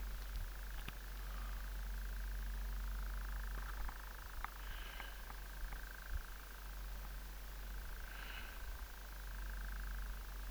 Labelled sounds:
Rufous-cheeked Nightjar (Caprimulgus rufigena)
- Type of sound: call